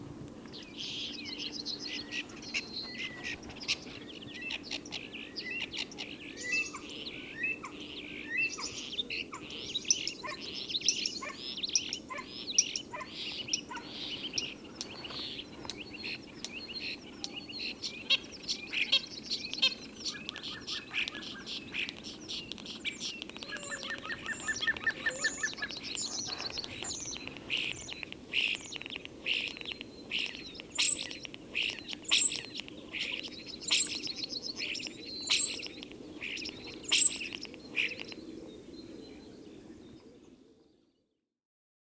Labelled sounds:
Common Starling (Sturnus vulgaris)
- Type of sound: song
- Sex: male
- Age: adult
- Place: Helgøya, Ringsaker, Hedmark, Norway
- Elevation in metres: 280
- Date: 2023-04-04 13:20